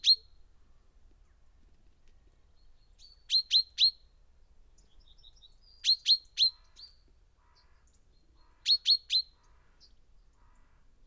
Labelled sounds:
Common Chaffinch (Fringilla coelebs)
- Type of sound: call, song
- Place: Ryedale District (near Helperthorpe), North Yorkshire, England, United Kingdom
- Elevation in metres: 80
- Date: 2018-04-05 05:40